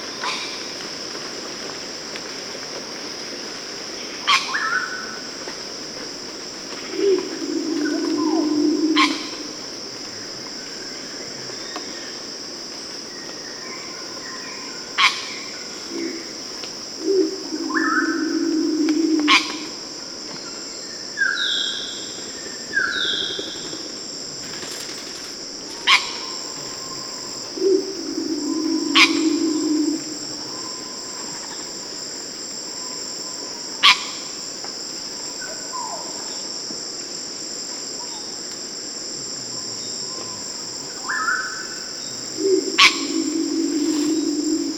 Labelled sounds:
Halmahera Paradise-crow (Lycocorax pyrrhopterus)
- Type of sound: call